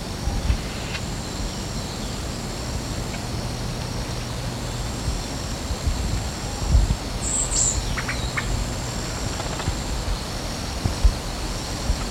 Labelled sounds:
Red-eared Parrotfinch (Erythrura coloria)
- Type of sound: call